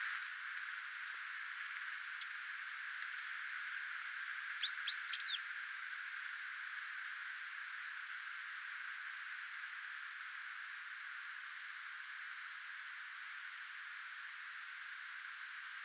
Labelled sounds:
Goldcrest (Regulus regulus)
- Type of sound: call
- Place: Siebentischwald, Augsburg, Bavarian Swabia, Bavaria(katta 1), Germany
- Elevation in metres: 500
- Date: 2016-02-11 12:00
- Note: "call & subsong-like" -- in mixed forest -- sound was trapped